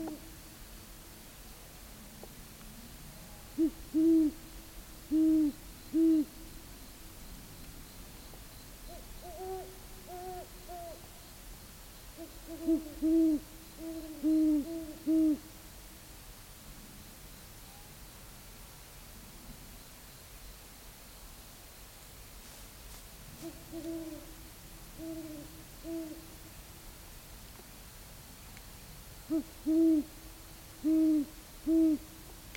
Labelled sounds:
Great Horned Owl (Bubo virginianus)
- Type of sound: call